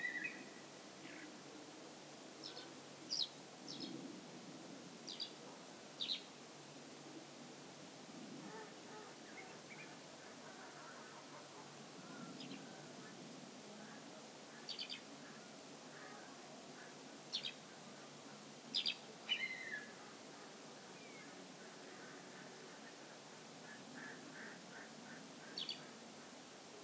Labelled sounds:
Eurasian Skylark (Alauda arvensis)
- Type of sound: call, flight call, nocturnal flight call
- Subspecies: arvensis
- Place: Knott End-on-Sea, Fylde, Lancashire, England, United Kingdom
- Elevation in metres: 0
- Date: 2016-10-01 21:33